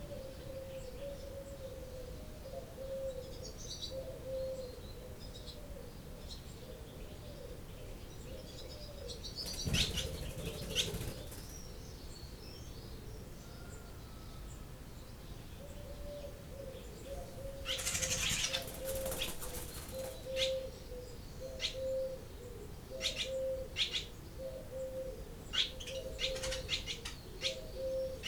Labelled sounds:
Barn Swallow (Hirundo rustica)
- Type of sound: call